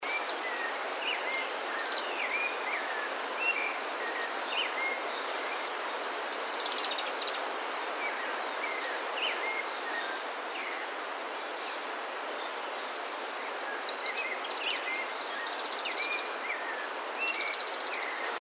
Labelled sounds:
Red-faced Spinetail (Cranioleuca erythrops)
- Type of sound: song
- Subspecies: erythrops
- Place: Tandayapa Bird Lodge, Tandayapa Valley, Pichincha, Ecuador
- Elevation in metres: 1640
- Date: 2000-12-08 06:00